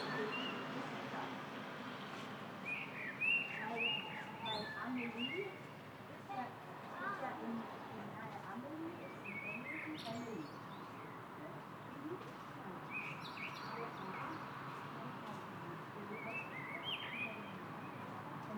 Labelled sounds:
Common Blackbird (Turdus merula)
- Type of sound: song